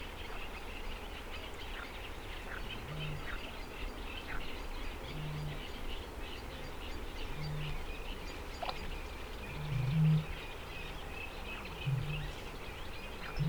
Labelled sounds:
Eurasian Bittern (Botaurus stellaris)
- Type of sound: song
- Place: Shapwick Heath, Somerset, England, United Kingdom
- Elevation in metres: 0
- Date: 2020-06-02 21:51
- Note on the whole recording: Two Bitterns booming from a reedbed at dusk. Recorded with an Olympus LS-12 and Sennheiser ME66 handheld. Edited lightly in a few places to reduce some handling noise and some distant vehicles but not during the times that the Bitterns are vocalising